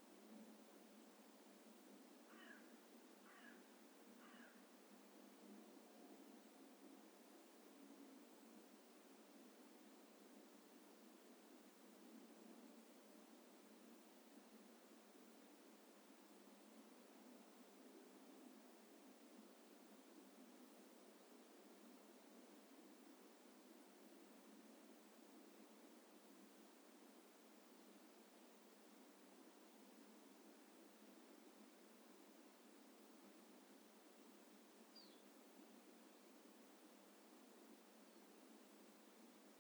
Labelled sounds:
Carrion Crow (Corvus corone)